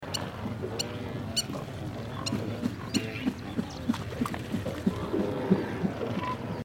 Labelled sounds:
Spur-winged Lapwing (Vanellus spinosus)
- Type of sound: call
- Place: Djoudj NP, Saint-Louis, Senegal
- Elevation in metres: 0
- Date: 2017-11-13 14:00
- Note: I'm curious what the call that is repeated 5 times on the left side is